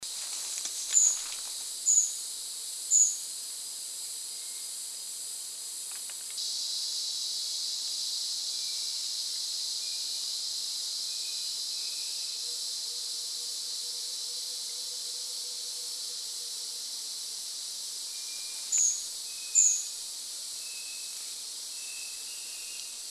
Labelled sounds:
Guadalcanal Dwarf Kingfisher (Ceyx nigromaxilla)
- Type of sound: call
- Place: Chupukama Ridge Guadalcanal 1320m, Solomon Islands
- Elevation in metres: 1300
- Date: 2015-09-17 11:49